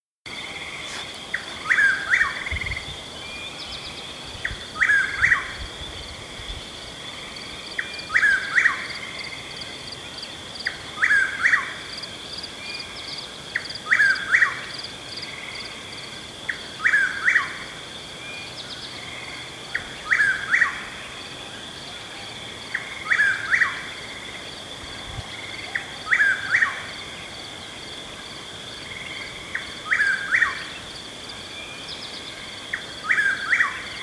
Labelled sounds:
Chuck-will's-widow (Antrostomus carolinensis)
- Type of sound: song
- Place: Sharonville State Game Area, Norvell Township, Jackson County, Michigan, United States
- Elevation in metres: 300
- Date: 2014-05-21 21:13
- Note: Recorded May 22, 2014 at Sharonville State Game Area, Norvell Township, Jackson County, MI. (c) Don & Robyn Henise. Recorded with Panasonic Lumix DMC-ZS7 digital camera. Converted to mp3 format with Free Studio Manager and amplified using Audacity